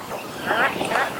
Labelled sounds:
Ruff (Calidris pugnax)
- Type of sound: flight call
- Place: Hyères, Var, Provence-Alpes-Côte d'Azur, France
- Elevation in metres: 0
- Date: 2017-04-28 18:30